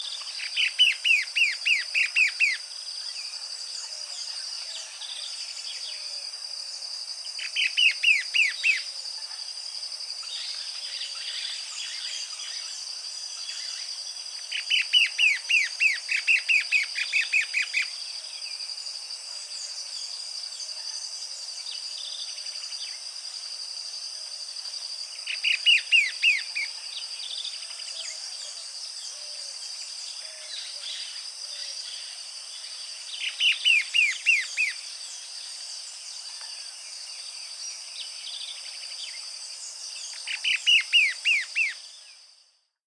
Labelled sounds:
Silvery-flanked Antwren (Myrmotherula luctuosa)
- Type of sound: song
- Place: Reserva Ecológica de Guapiaçu, RJ, Brazil
- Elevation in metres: 80
- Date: 2015-10-04